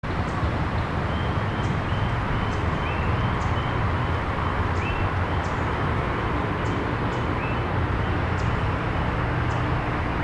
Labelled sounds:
Blackburnian Warbler (Setophaga fusca)
- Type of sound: call
- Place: Poás Volcano National Park, Poás, Alajuela, Costa Rica
- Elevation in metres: 2500
- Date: 2017-01-12 07:30